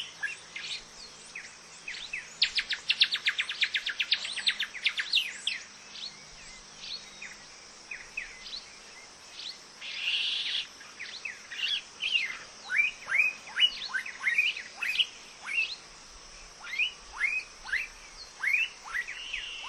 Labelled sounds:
Black-capped Donacobius (Donacobius atricapilla)
- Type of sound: song